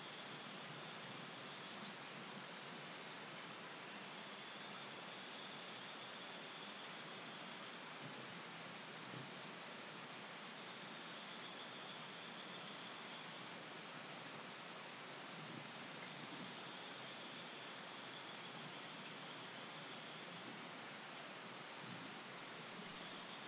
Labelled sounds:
Black Jacobin (Florisuga fusca)
- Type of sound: call
- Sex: male
- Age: adult
- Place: Sítio Virtuoso, Nova Friburgo, Rio de Janeiro, Brazil
- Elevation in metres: 1200
- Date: 2022-12-31 15:30